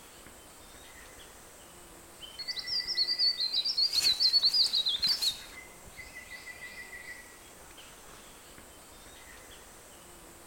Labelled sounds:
Verditer Flycatcher (Eumyias thalassinus)
- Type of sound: song
- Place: KM21, Doi Angkhang, Chiang Mai, Thailand
- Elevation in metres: 1800
- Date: 2014-03-02 11:00
- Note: One on evergreen forest slope with bamboo, below km 21, northeast of Ban Luang